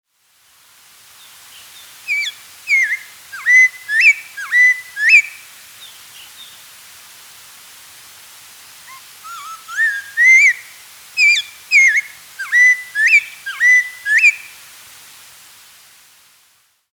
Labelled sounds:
Spotted Laughingthrush (Ianthocincla ocellata)
- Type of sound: song
- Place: Ura-Sheltang La, Bhutan
- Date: 1998-04-15